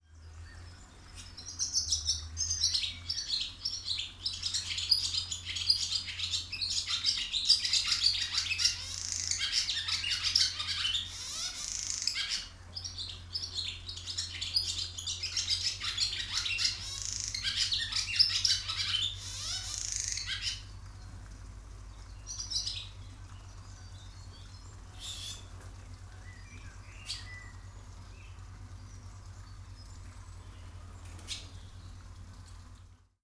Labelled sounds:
Barn Swallow (Hirundo rustica)
- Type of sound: begging call, call, song
- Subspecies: rustica
- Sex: male
- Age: adult, nestling
- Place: North Norfolk District, Norfolk, England, United Kingdom
- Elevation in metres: 40
- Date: 2023-05-18 14:00
- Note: Recorded at nest site in hide